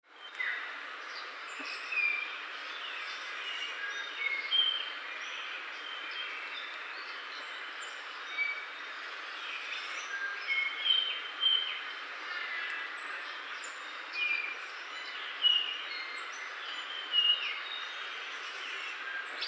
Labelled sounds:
Waller's Starling (Onychognathus walleri)
- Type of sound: call
- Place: Mazumbai Forest Reserve, Tanga, Tanzania
- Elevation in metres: 1600
- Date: 2011-11-08 08:32